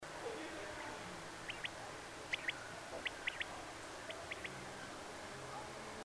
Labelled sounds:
Common Quail (Coturnix coturnix)
- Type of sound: call/flight song
- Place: Warszawa, Wisła przy ul. Odkryta, Poland
- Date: 2012-06-23 23:30
- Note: Connected certainly with some kind of vandering